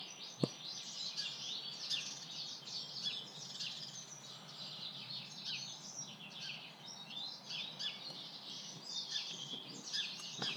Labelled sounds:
House Sparrow (Passer domesticus)
- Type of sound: call
- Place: Bobingen / Schwettinger -in Bayern, Germany
- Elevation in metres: 516
- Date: 2022-02-04